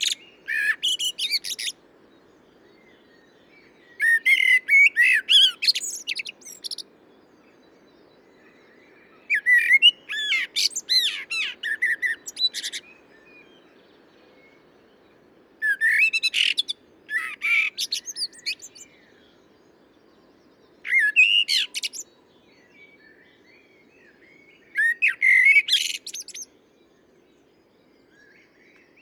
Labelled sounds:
Common Blackbird (Turdus merula)
- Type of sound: song